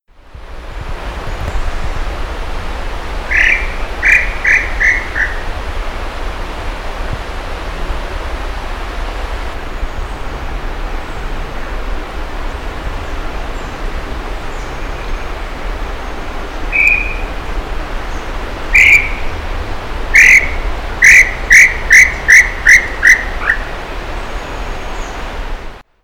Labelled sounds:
Tataupa Tinamou (Crypturellus tataupa)
- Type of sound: song
- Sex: male
- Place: Fazenda Montanhas do Japí, Serra do Japí, Jundiai, São Paulo State, Brazil
- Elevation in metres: 900
- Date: 2007-09-01 09:00